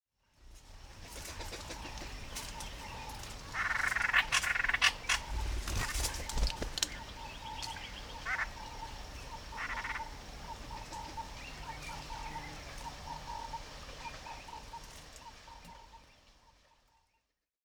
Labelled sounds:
Terrestrial Brownbul (Phyllastrephus terrestris)
- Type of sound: call
- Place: Kafue National Park, Zambia
- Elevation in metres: 1100
- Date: 2023-08-27 08:30